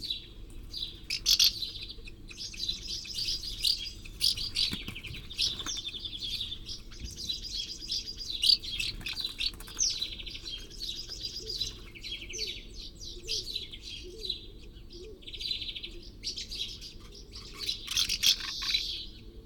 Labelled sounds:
Common House Martin (Delichon urbicum)